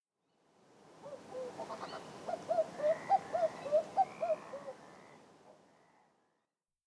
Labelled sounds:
Common Cuckoo (Cuculus canorus)
- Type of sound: nocturnal flight call
- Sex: male
- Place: Cassen, Landes, Nouvelle-Aquitaine, France
- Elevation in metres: 50
- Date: 2021-03-25 01:06
- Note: HP filter (200 Hz, 12 db)n, fade in, fade out, amplification +5db